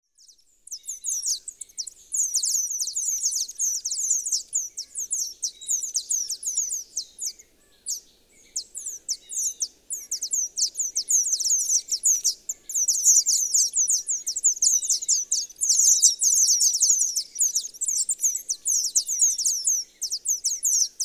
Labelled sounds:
Gilt-edged Tanager (Tangara cyanoventris)
- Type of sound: alarm call
- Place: Boa Nova humid area, Bahia, Brazil
- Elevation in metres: 1000
- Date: 2020-07-15 08:30
- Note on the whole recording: Um bando de uns 15 indivíduos